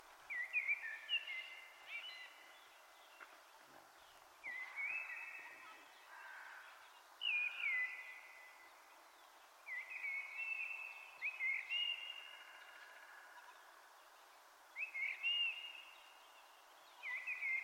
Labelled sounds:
Common Blackbird (Turdus merula)
- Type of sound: song
- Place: Straumsbukta SNI, Norway
- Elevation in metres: 15
- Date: 2014-04-18 06:00